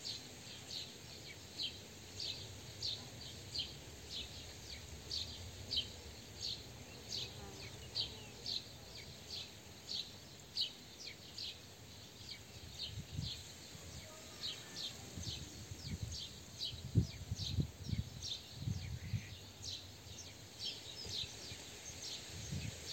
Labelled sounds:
House Sparrow (Passer domesticus)
- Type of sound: song